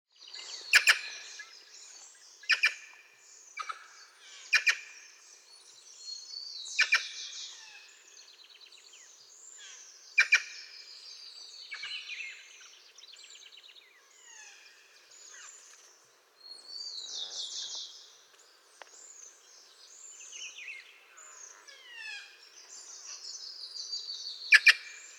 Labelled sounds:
Plush-crested Jay (Cyanocorax chrysops)
- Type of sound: call
- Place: Santa Laura pass, Salta, Argentina
- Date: 2013-10-16 09:00
- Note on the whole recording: Also: Rufous-collared Sparrow